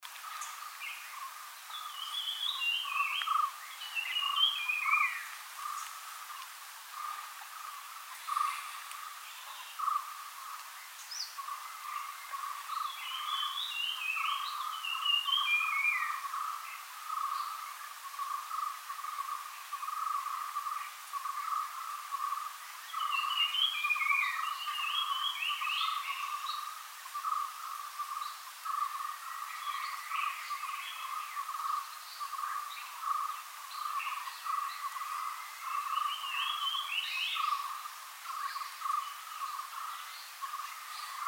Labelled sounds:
Brown-cheeked Fulvetta (Alcippe poioicephala)
- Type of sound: song
- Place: Bardez (near Donwaddo, Salvador Do Mundo, Bardez), North Goa, Goa, India
- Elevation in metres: 80
- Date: 2017-12-16 10:00